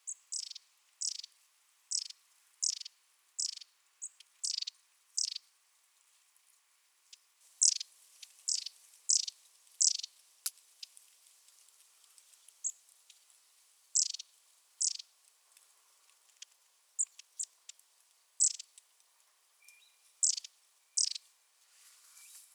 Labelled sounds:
Long-tailed Tit (Aegithalos caudatus)